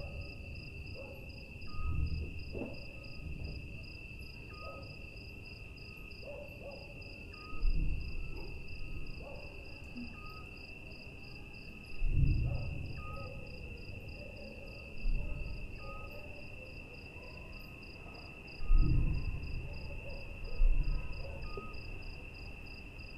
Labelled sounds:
Eurasian Scops Owl (Otus scops)
- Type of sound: song